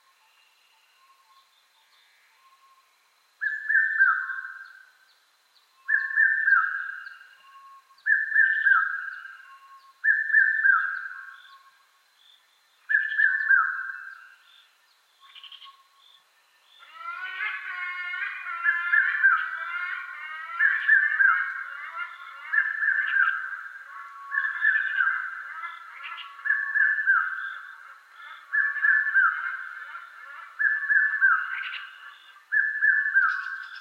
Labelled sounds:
Red-chested Cuckoo (Cuculus solitarius)
- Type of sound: song